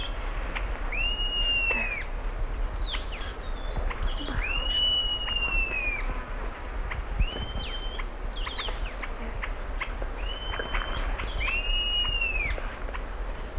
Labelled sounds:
Rusty-margined Flycatcher (Myiozetetes cayanensis)
- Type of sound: Song
- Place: Rio Grande, Sierra de Imataca, Bolivar, Venezuela
- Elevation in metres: 320
- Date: 1994-07-15